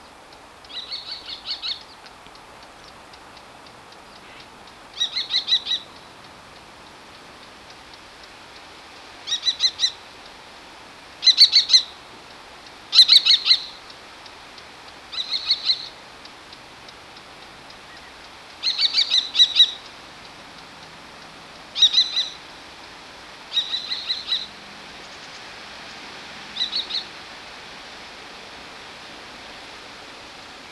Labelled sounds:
Common Kestrel (Falco tinnunculus)
- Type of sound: call